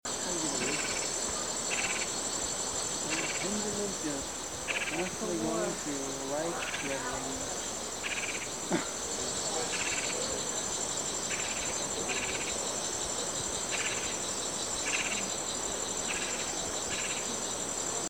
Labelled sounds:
Black-cheeked Woodpecker (Melanerpes pucherani)
- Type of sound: song
- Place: La Selva, Sarapiqui, Heredia, Costa Rica
- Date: 1993-12-05